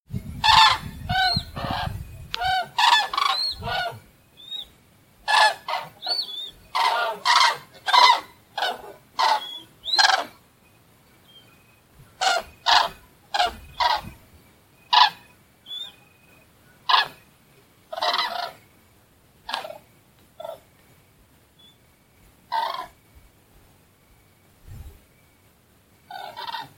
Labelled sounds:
Common Crane (Grus grus)
- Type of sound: flight call
- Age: juvenile
- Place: Urrugne, Pyrénées-Atlantiques, Nouvelle-Aquitaine, France
- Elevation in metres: 20
- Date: 2017-10-28 04:03
- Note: Migration